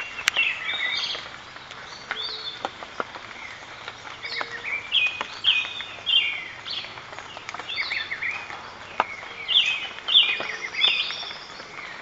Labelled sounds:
Black-billed Thrush (Turdus ignobilis)
- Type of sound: song